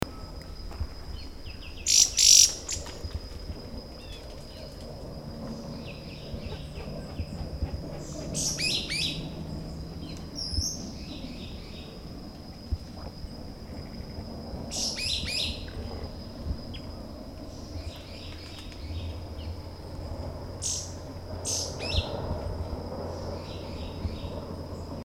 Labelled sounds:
Yellow-green Grosbeak (Caryothraustes canadensis)
- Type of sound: call, song
- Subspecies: brasiliensis
- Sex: female, male
- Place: RPPN Estação Veracel, Porto Seguro-BA, Bahia, Brazil
- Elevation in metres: 80
- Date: 2022-06-29 07:00